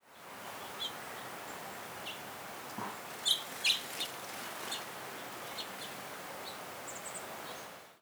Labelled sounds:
House Finch (Haemorhous mexicanus)
- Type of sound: flight call
- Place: Dr. R. J. Allan Hogg Rotary Park (near White Rock), Metro Vancouver, British Columbia, Canada
- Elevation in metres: 90
- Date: 2023-08-14 11:30